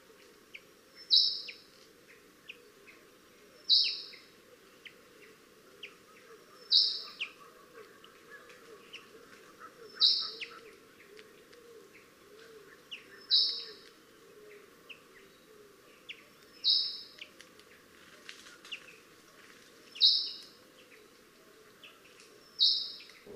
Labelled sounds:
Striated Starling (Aplonis striata)
- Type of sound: call